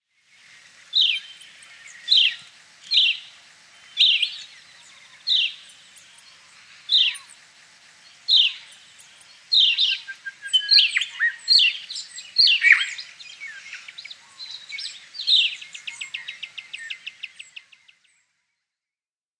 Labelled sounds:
Horsfield's Bronze Cuckoo (Chrysococcyx basalis)
- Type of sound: call
- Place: Bowra Station, near Cunnamulla, Queensland, Australia
- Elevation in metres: 200
- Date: 2015-10-15 09:30